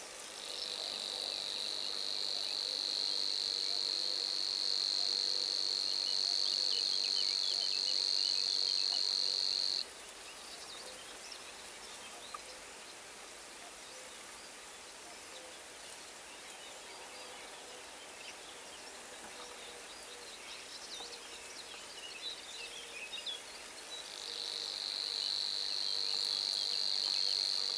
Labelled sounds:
Savi's Warbler (Locustella luscinioides)